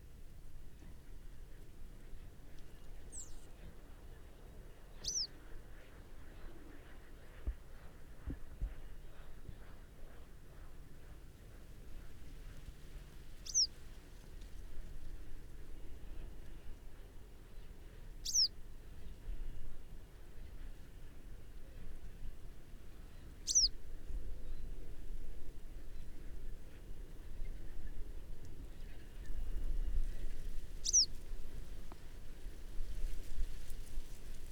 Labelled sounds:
Western Yellow Wagtail (Motacilla flava)